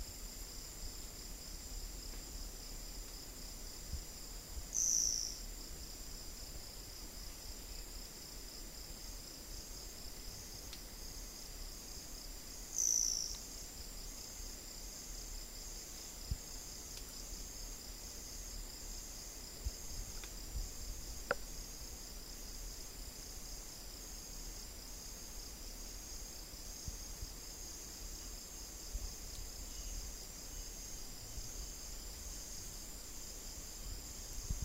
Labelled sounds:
White-crowned Manakin (Pseudopipra pipra)